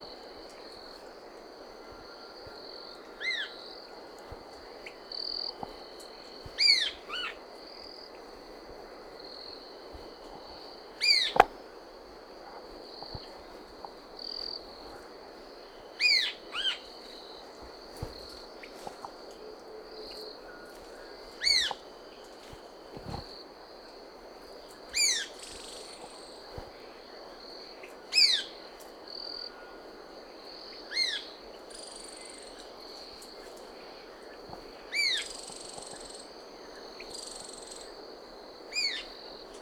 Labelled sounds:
East Amazonian Fire-eye (Pyriglena leuconota)
- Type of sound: call
- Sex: female, male
- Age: adult
- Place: Canaã dos Carajás, State of Pará, Brazil
- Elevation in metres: 650
- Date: 2019-09-23 07:07